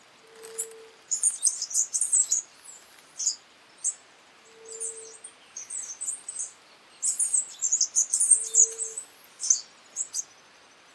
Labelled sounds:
Sooty Grassquit (Asemospiza fuliginosa)
- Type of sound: song
- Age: adult
- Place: Tremembé, São Paulo, Brazil
- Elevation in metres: 700
- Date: 2021-09-22 16:15